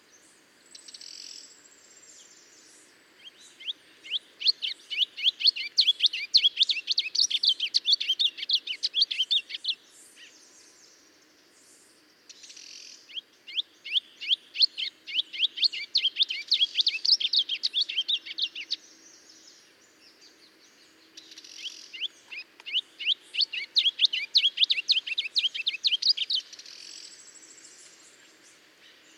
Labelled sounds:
Chiriqui Yellowthroat (Geothlypis chiriquensis)
- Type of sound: song